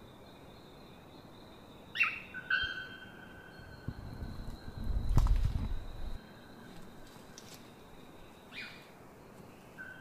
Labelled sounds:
Bare-throated Bellbird (Procnias nudicollis)
- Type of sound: song